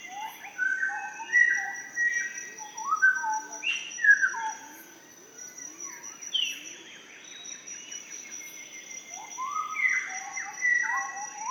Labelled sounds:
Rusty Pitohui (Pseudorectes ferrugineus)
- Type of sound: song